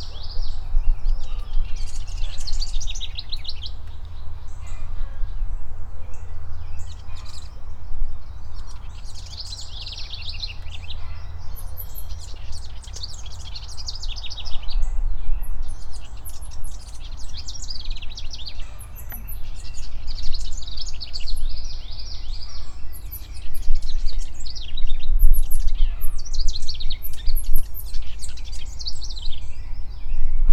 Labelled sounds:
House Wren (Troglodytes aedon)
- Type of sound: song